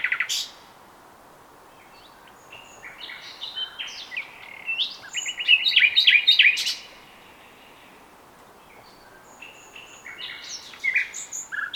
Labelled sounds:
Common Nightingale (Luscinia megarhynchos)
- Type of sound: song